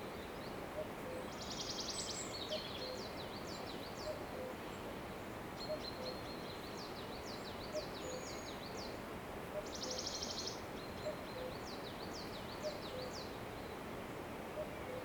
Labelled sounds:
Coal Tit (Periparus ater)
- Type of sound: song